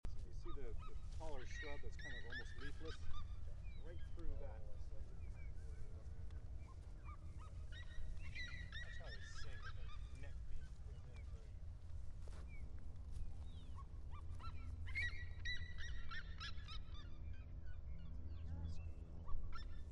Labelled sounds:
Red-legged Seriema (Cariama cristata)
- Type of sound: call
- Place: Lomas de Arena, Santa Cruz, Bolivia
- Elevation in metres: 420
- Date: 2016-09-05 10:30